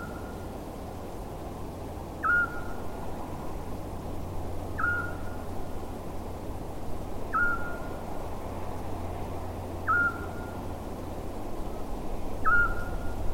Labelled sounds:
Eurasian Scops Owl (Otus scops)
- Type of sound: song